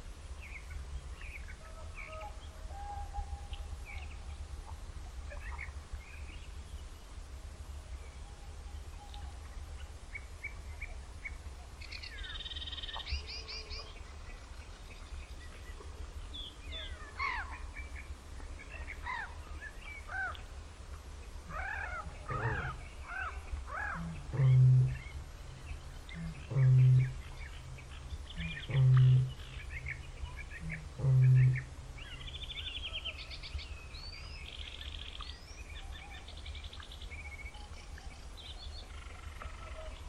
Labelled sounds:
Eurasian Bittern (Botaurus stellaris)
- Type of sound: song
- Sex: male
- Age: adult
- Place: Sundsvall, Västernorrlands län, Sweden
- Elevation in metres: 20
- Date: 2021-06-01 23:00